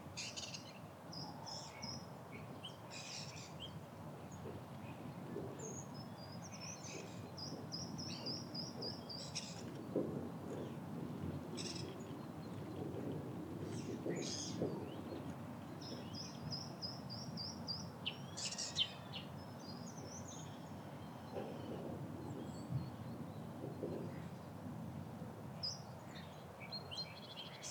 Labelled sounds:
Short-toed Treecreeper (Certhia brachydactyla)